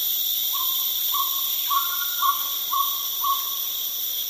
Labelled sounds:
Chestnut-rumped Babbler (Stachyris maculata)
- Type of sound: song
- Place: Taman Negara, Sungai Relau, Merapoh, Pahang, Malaysia
- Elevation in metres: 180
- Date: 2013-09-08 09:30